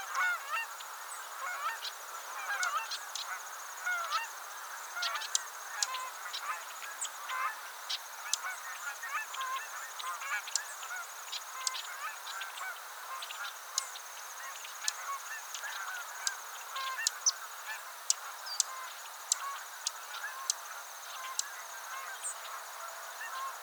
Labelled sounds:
LeConte's Sparrow (Ammospiza leconteii)
- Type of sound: call